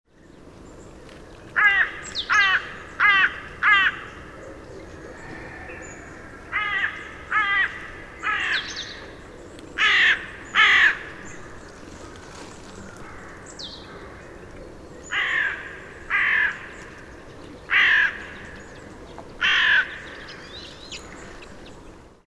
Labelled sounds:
Hooded Crow (Corvus cornix)
- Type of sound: alarm call
- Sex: male
- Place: Secymin, Middle Vistula River, Poland
- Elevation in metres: 70
- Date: 2018-03-15 16:00
- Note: On hunting male of Goshawk